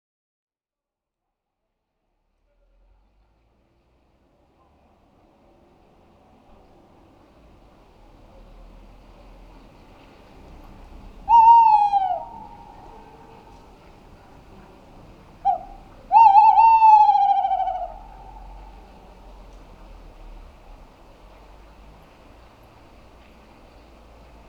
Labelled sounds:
Tawny Owl (Strix aluco)
- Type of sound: song
- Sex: male
- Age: adult
- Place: Bocchigliero, Provincia di Cosenza, Calabria, Italy
- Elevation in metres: 850
- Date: 2024-03-31 20:23